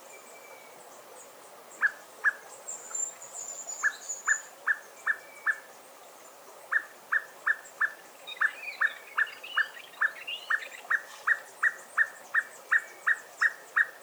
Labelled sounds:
Blackish Tapaculo (Scytalopus latrans)
- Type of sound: call